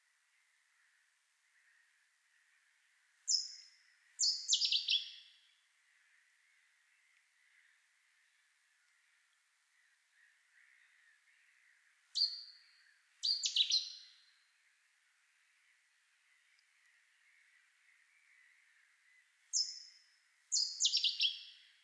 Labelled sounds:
Cetti's Warbler (Cettia cetti)
- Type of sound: Night song